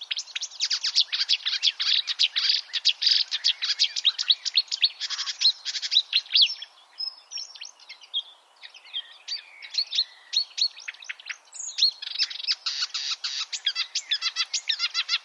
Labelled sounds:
Marsh Warbler (Acrocephalus palustris)
- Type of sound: song